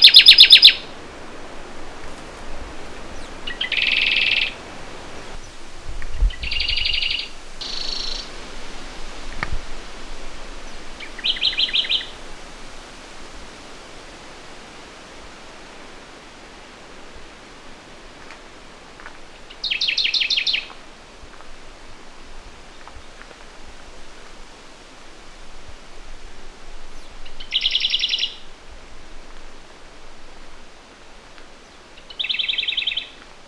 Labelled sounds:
Radde's Warbler (Phylloscopus schwarzi)
- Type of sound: song